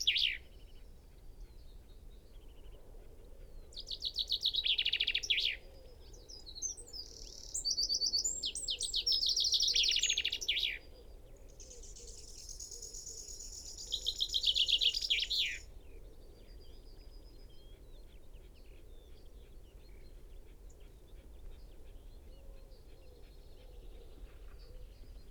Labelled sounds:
Common Chaffinch (Fringilla coelebs)
- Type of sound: song